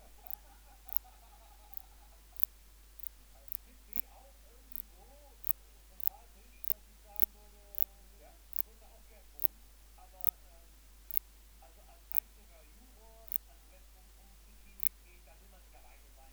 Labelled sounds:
Mediterranean Katydid (Phaneroptera nana)
- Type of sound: calling song